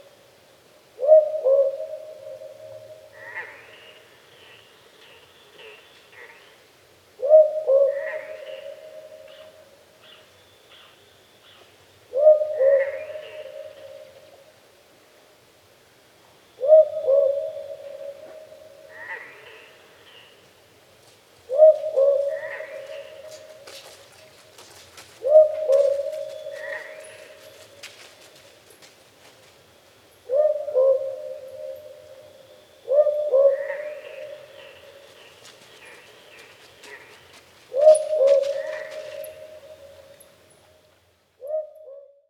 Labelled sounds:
Australian Boobook (Ninox boobook)
- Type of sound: song